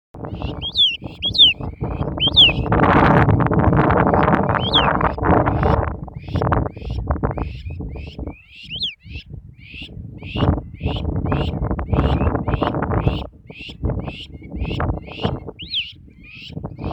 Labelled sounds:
Crowned Lapwing (Vanellus coronatus)
- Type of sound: call
- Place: kwakilusu, oloitoktok, Kenya
- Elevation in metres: 1400
- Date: 2017-08-11 09:07
- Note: a chick held in my hands